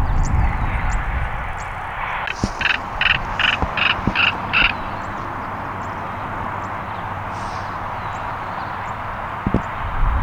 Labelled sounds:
Northern Black Korhaan (Afrotis afraoides)